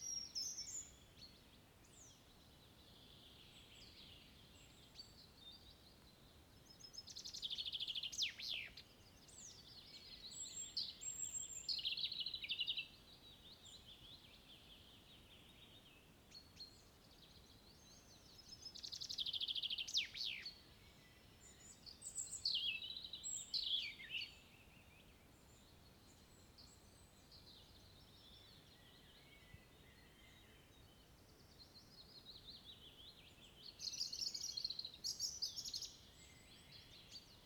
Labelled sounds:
European Robin (Erithacus rubecula)
- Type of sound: song